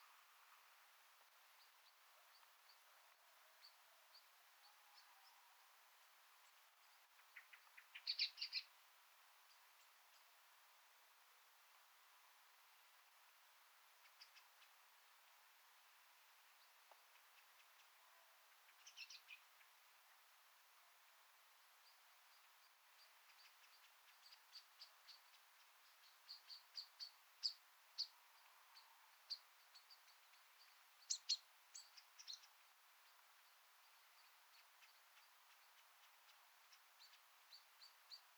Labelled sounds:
Common Blackbird (Turdus merula)
- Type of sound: call